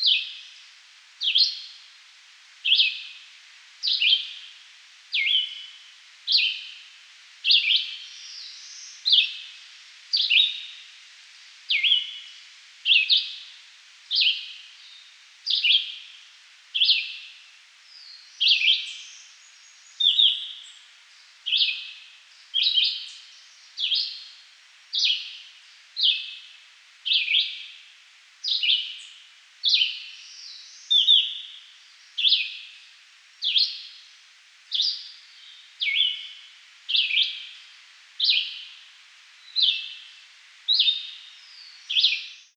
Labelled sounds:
Red-eyed Vireo (Vireo olivaceus)
- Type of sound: song